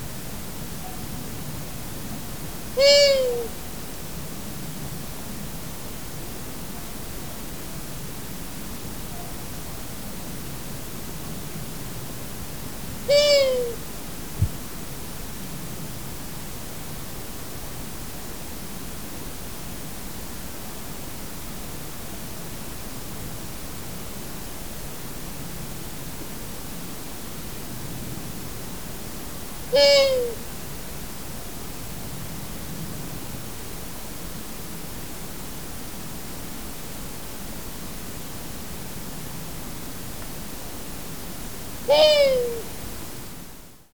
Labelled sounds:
Long-eared Owl (Asio otus)
- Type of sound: call